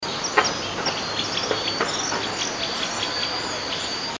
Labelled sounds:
Little Swift (Apus affinis)
- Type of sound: call
- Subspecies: aerobates
- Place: Hotel Mondial, Bamenda, Cameroon
- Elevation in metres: 1300
- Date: 2012-04-03
- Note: several circling round the hotel